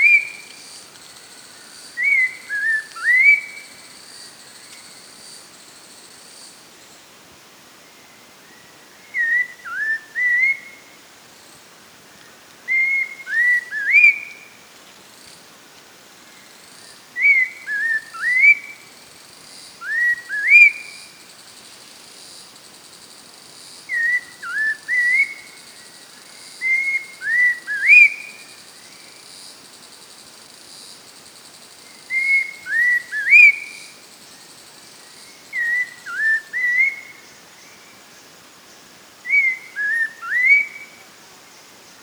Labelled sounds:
Abbott's Babbler (Malacocincla abbotti)
- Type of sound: song